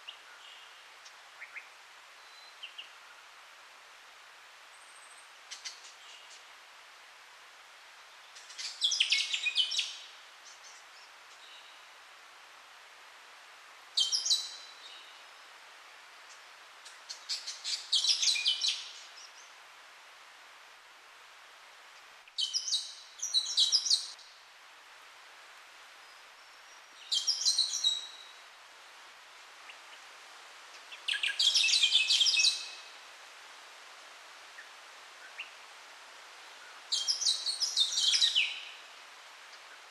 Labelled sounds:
Crescent Honeyeater (Phylidonyris pyrrhopterus)
- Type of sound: song